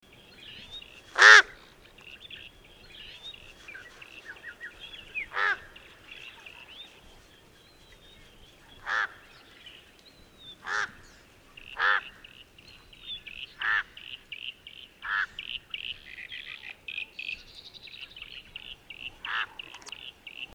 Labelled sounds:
Somali Crow (Corvus edithae)
- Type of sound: call
- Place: Yabello - Mega Road, 26 km south of Yabello, Ethiopia
- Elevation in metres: 1500
- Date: 2015-01-07 08:00
- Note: calls from one of three birds perched on top of some tall trees in dense thornscrub